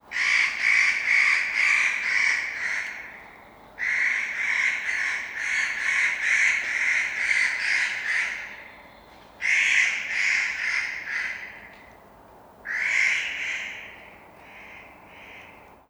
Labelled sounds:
Spotted Nutcracker (Nucifraga caryocatactes)
- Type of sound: call
- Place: Ekmans, Umeå, Västerbottens län, Sweden
- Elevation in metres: 10
- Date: 2019-07-11 21:00